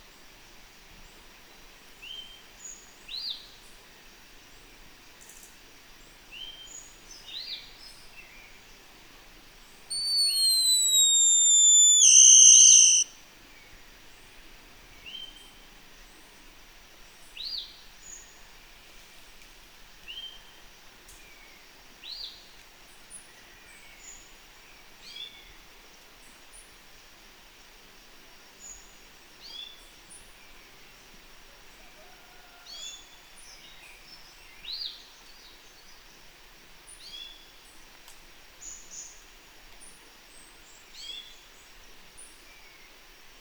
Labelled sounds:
Sharpbill (Oxyruncus cristatus)
- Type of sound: song